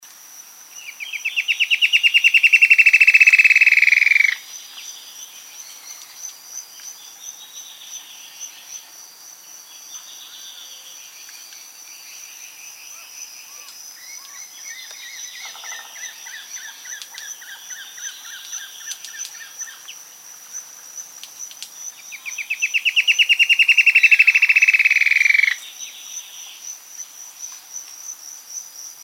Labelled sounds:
Leaden Antwren (Myrmotherula assimilis)
- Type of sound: song
- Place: Ilha Anavilhanas, west of Manaus, Brazil
- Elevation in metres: 20
- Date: 2006-01-25 16:30